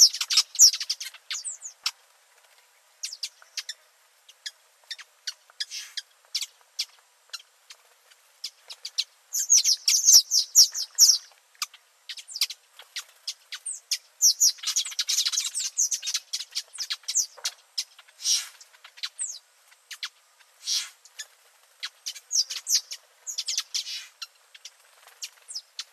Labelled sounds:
Black-headed Weaver (Ploceus melanocephalus)